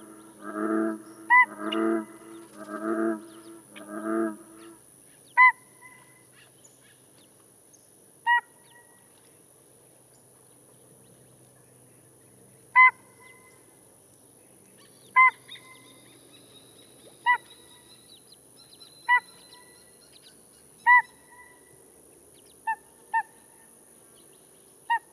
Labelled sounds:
Pied-billed Grebe (Podilymbus podiceps)